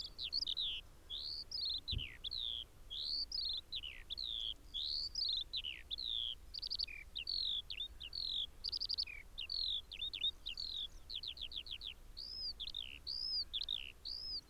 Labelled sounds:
Eurasian Skylark (Alauda arvensis)
- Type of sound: song